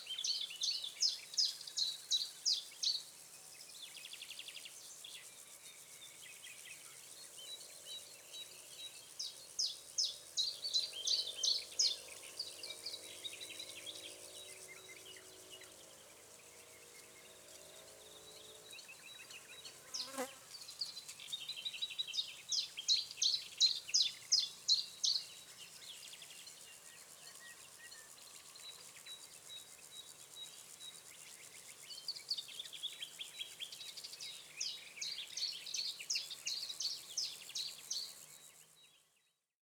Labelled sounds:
Common Chiffchaff (Phylloscopus collybita)
- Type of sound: song